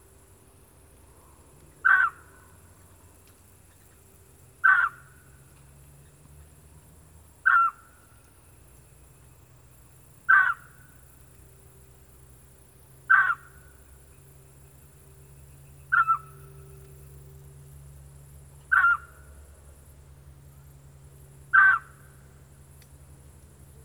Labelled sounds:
Eurasian Scops Owl (Otus scops)